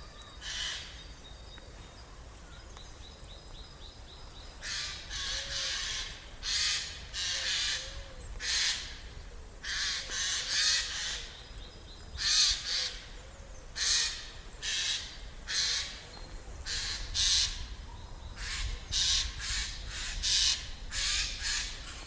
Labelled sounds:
Eurasian Jay (Garrulus glandarius)
- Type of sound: call